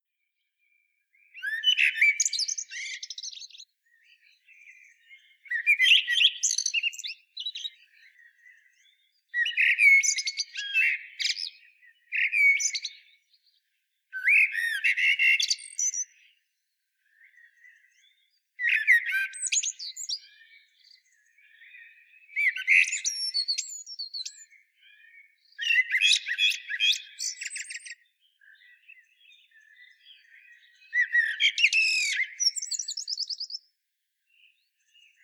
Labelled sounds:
Common Blackbird (Turdus merula)
- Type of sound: song
- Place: Essen-Werden, Ruhrgebiet, Nordrhein-Westfalen, Germany
- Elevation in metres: 90
- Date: 2017-02-18 06:37